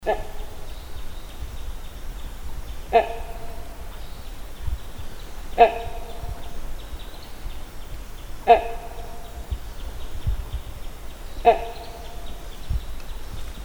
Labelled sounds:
Rufous-necked Hornbill (Aceros nipalensis)
- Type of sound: call
- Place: Gedu, Chukha, Bhutan
- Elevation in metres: 2000
- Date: 2019-02-21 07:30